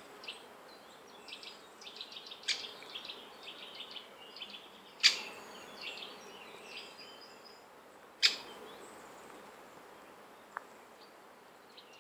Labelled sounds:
Great Spotted Woodpecker (Dendrocopos major)
- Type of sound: alarm call